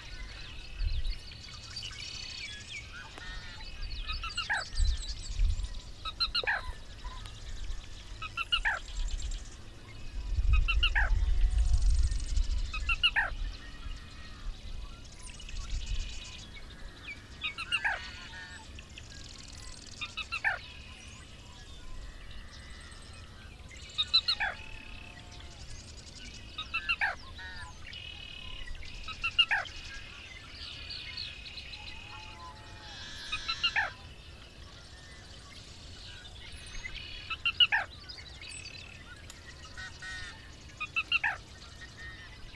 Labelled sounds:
Black Rail (Laterallus jamaicensis)
- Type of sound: song